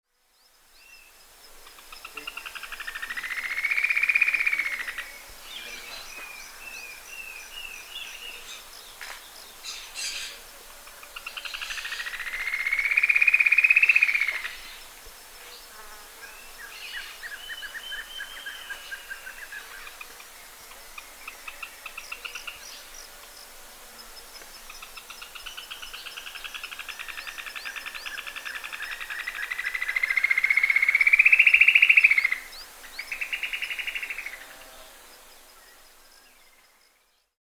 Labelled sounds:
Great Xenops (Megaxenops parnaguae)
- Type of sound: canto
- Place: Carrasco - Chapada do Araripe, Brazil
- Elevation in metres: 920
- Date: 2019-03-16 07:30